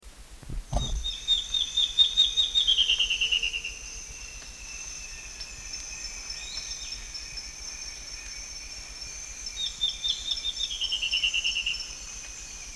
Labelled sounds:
Rufous-faced Antbird (Myrmelastes rufifacies)
- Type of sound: song
- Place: Cristalino Jungle Lodge, MT, Brazil
- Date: 2004-04-03
- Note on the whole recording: Previously published on AVoCet as AV9309. Certainty: slightly less than 100%. ID determined by: seen; does not match XC cuts or first several ML cuts examined in pattern, though quality is similar. GPS: xeno-canto